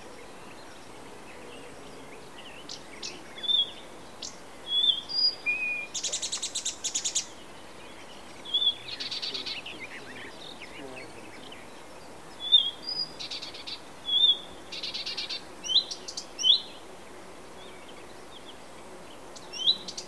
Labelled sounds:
Blyth's Reed Warbler (Acrocephalus dumetorum)